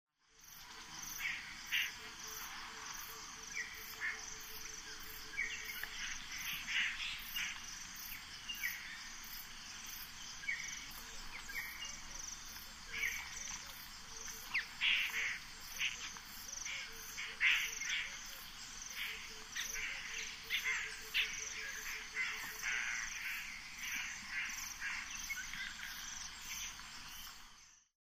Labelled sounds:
Red-billed Helmetshrike (Prionops caniceps)
- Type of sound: call
- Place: Bobiri Butterfly Reserve, Ghana
- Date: 2022-03-12 16:30